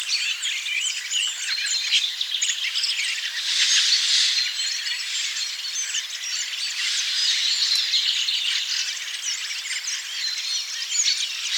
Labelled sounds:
Redwing (Turdus iliacus)
- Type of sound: call, subsong
- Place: Hermeray, Yvelines, Île-de-France, France
- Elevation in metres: 160
- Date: 2020-02-21 09:00